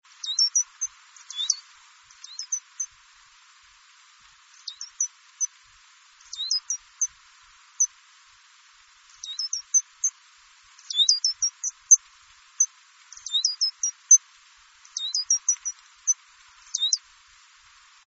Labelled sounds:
Gray's Lark (Ammomanopsis grayi)
- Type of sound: song
- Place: Doros Crater area, Namibia
- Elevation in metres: 600
- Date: 2010-05-10